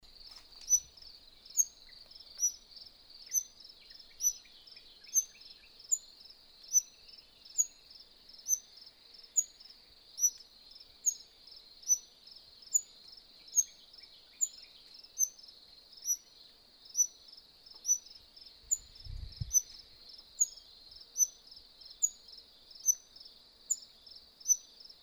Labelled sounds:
Blue-throated Mountaingem (Lampornis clemenciae)
- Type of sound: song
- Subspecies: bessophilus
- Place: Portal, Arizona, United States
- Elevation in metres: 1400
- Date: 2012-06-24 04:57
- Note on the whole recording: what we call the "seep song"; arguably a series of calls, but it seems like it must have a song-like function; divided cut, this the first part